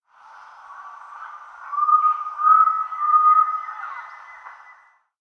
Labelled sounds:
Undulated Tinamou (Crypturellus undulatus)
- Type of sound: song
- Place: Pantiacolla Lodge, Madre de Dios, Peru
- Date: 2009-07-27 08:30
- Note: ID certainty 100%. (Archiv. tape 545 side A track 48 seq. A)